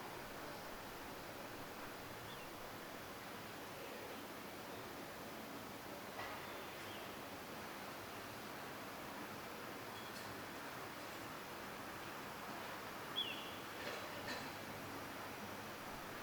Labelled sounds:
Little Ringed Plover (Charadrius dubius)
- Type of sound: nocturnal flight call
- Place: Valencia city, Comunidad Valenciana, Spain
- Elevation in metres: 10
- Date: 2020-04-02 01:47